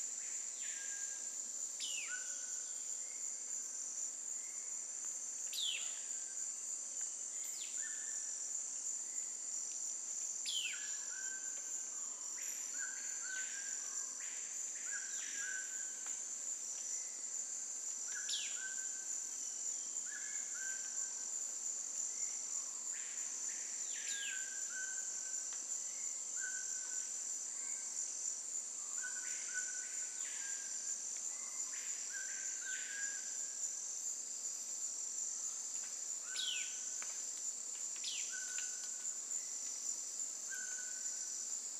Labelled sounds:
Golden-headed Manakin (Ceratopipra erythrocephala)
- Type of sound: call